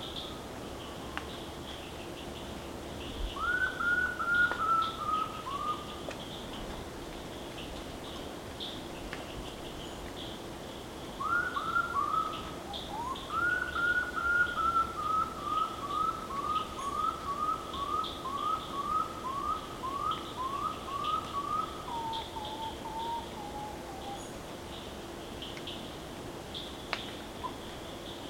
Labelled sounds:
Rufous-bellied Nighthawk (Lurocalis rufiventris)
- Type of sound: song